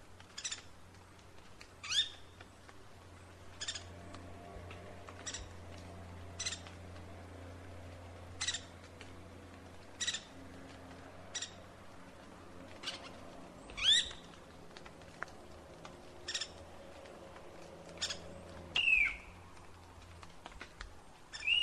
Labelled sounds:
Crimson-mantled Woodpecker (Colaptes rivolii)